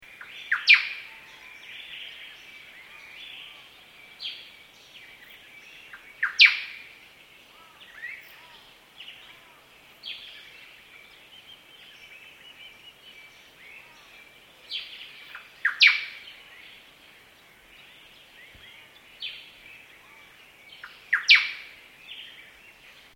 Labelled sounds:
Buff-sided Robin (Poecilodryas cerviniventris)
- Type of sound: call
- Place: Lawn Hill National Park, Queensland, Australia
- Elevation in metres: 170
- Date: 1993-07-16 6:56
- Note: ker-chu calls, dawn